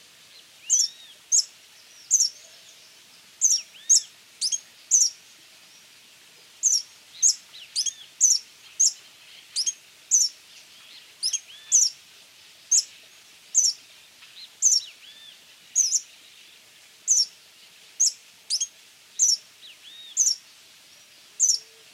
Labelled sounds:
Scale-throated Hermit (Phaethornis eurynome)
- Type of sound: song